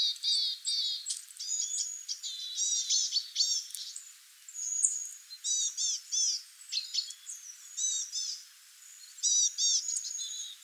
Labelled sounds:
Willow Tit (Poecile montanus)
- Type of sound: call